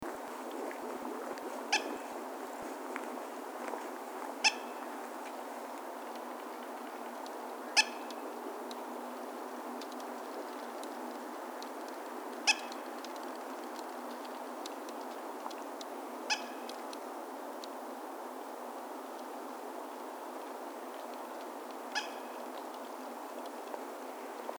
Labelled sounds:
Cooper's Hawk (Accipiter cooperii)
- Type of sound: call
- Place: Morton Arboretum, DuPage County, Illinois, United States
- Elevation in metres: 220
- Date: 2018-04-29 14:15